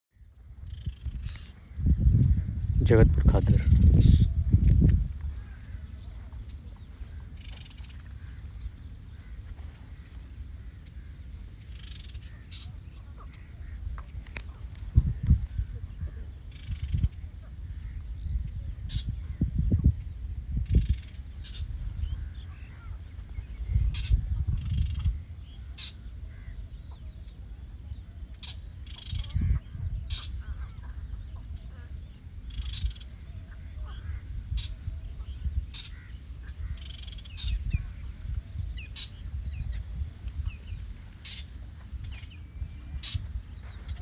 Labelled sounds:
Clamorous Reed Warbler (Acrocephalus stentoreus)
- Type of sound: call
- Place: Delhi, North Delhi, Delhi, India
- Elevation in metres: 220
- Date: 2022-09-13 08:30
- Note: birds caliing from marshes